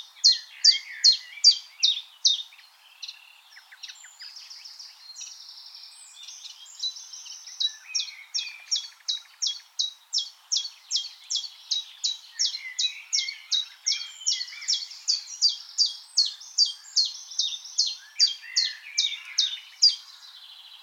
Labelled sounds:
Common Chiffchaff (Phylloscopus collybita)
- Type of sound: song